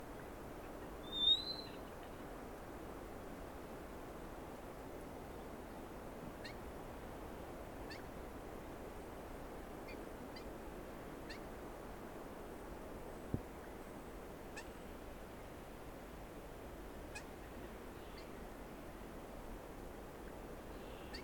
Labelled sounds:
Common Starling (Sturnus vulgaris)
- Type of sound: begging call, call, song
- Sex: male
- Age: adult, juvenile
- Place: Arrondissement de Brest (near Ouessant), Finistère, Bretagne, France
- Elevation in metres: 20
- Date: 2023-05-20 18:05